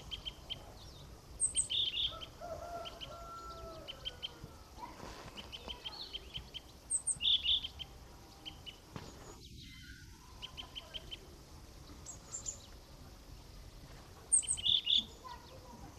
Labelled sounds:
Red Crossbill (Loxia curvirostra)
- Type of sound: call